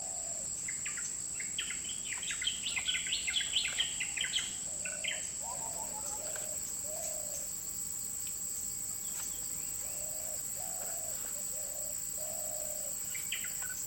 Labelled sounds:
Bronzed Drongo (Dicrurus aeneus)
- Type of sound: call
- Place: Bazarghat F.V., Karimganj, Assam, India
- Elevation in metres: 50
- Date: 2015-08-23 07:00
- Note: Heard from undergrowth along sides of forested track